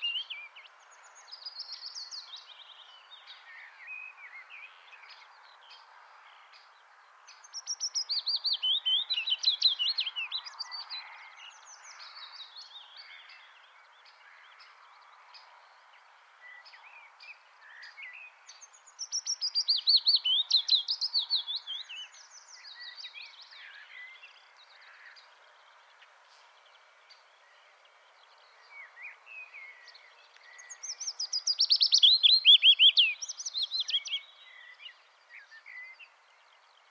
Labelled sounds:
Willow Warbler (Phylloscopus trochilus)
- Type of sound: song